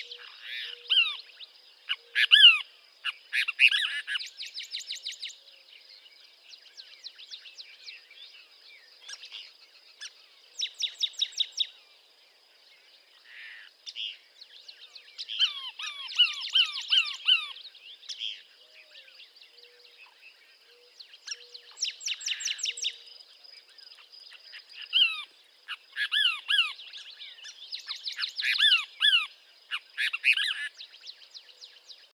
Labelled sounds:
Cassin's Kingbird (Tyrannus vociferans)
- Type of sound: dawn song